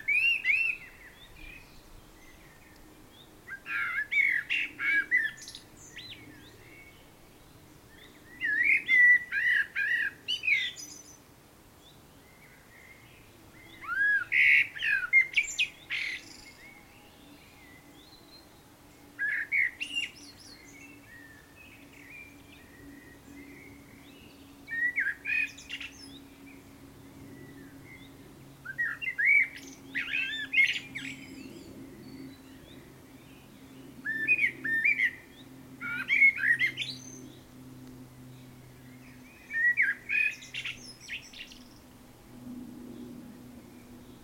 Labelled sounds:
Common Blackbird (Turdus merula)
- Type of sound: song